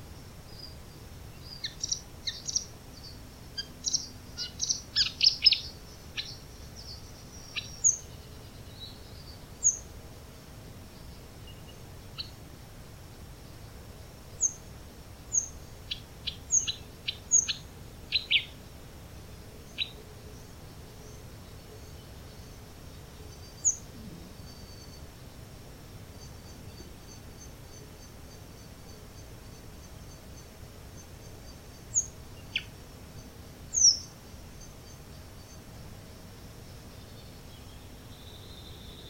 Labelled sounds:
Marsh Warbler (Acrocephalus palustris)
- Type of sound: song